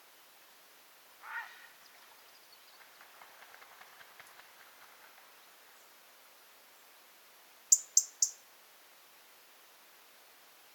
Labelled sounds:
European Robin (Erithacus rubecula)
- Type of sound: call